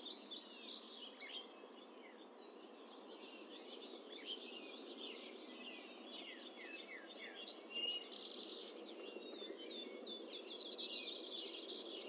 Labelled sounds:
Prairie Warbler (Setophaga discolor)
- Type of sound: song